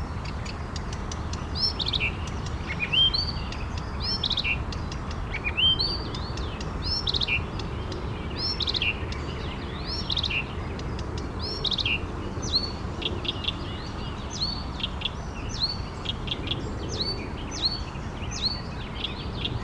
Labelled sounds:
Blyth's Reed Warbler (Acrocephalus dumetorum)
- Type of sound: song